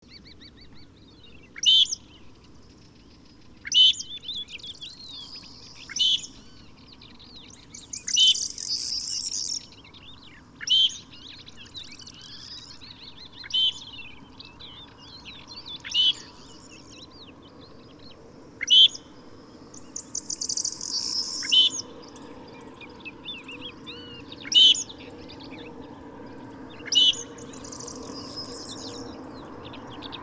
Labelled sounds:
Iberian Grey Shrike (Lanius meridionalis)
- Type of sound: call
- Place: Tierra de Trujillo (near Trujillo), Cáceres, Extremadura, Spain
- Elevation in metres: 320
- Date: 2012-03-31 13:00